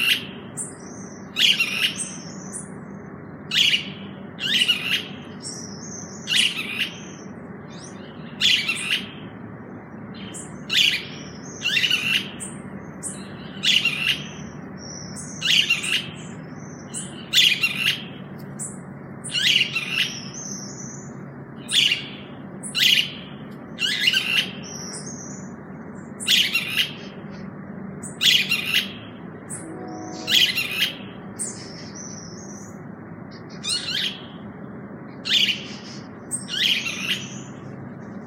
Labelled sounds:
Boat-billed Flycatcher (Megarynchus pitangua)
- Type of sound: call